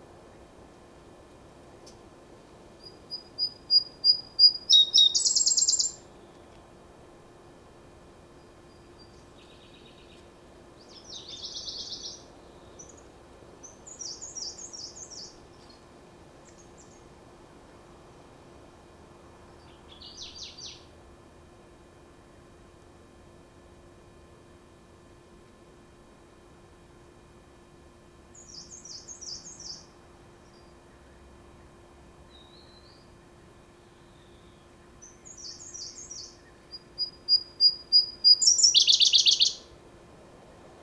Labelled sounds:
Indian Blue Robin (Larvivora brunnea)
- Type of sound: song